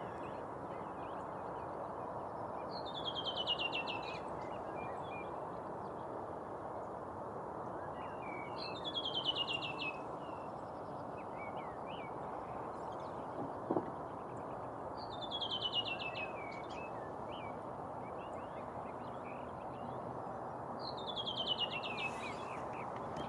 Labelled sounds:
Redwing (Turdus iliacus)
- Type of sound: song